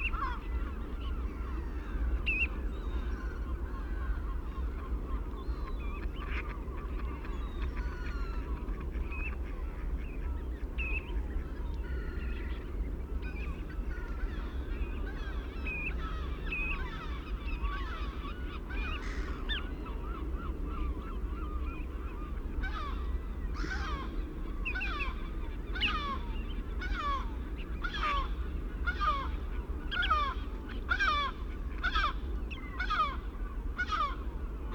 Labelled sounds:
Black-headed Gull (Chroicocephalus ridibundus)